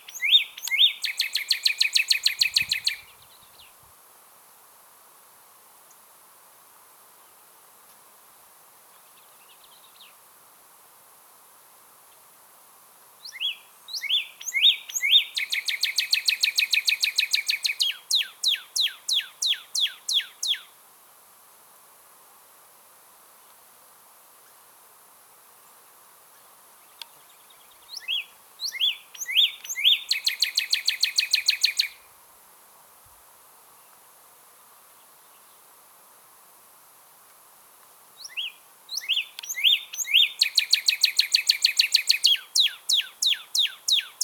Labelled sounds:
Northern Cardinal (Cardinalis cardinalis)
- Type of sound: song